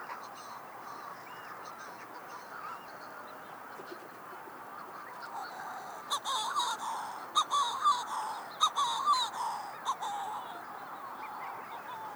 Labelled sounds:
Manx Shearwater (Puffinus puffinus)
- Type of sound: Night flight calling